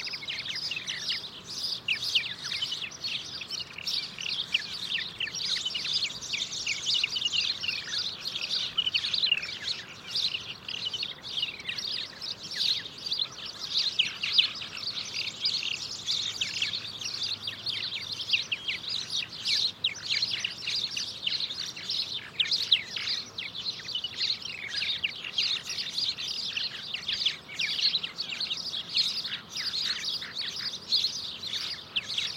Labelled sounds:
Purple Martin (Progne subis)